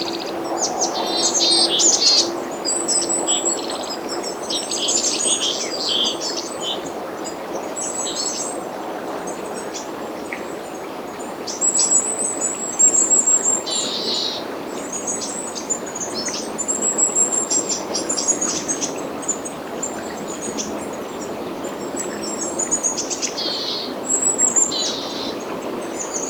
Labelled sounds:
Willow Tit (Poecile montanus)
- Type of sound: call